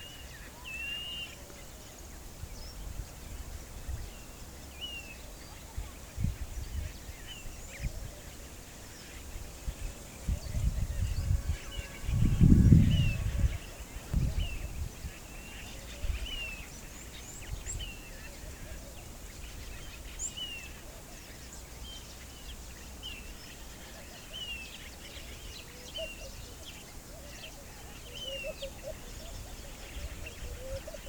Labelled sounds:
Blue-naped Mousebird (Urocolius macrourus)